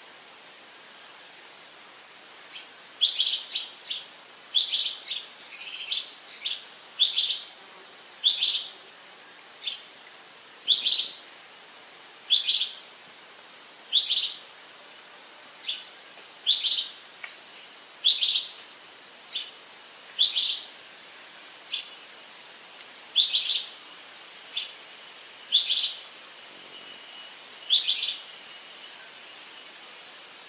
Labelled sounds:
Sooty-headed Tyrannulet (Phyllomyias griseiceps)
- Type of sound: song